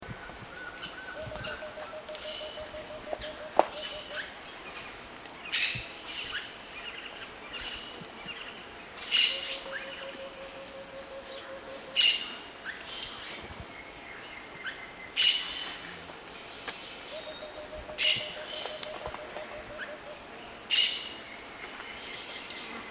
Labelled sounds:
Scarlet-hooded Barbet (Eubucco tucinkae)
- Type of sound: song
- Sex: female
- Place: Rio Chandless - Parque Estadual Chandless, Manoel Urbano - Acre, Brazil
- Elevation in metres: 180
- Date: 2019-05-07 06:30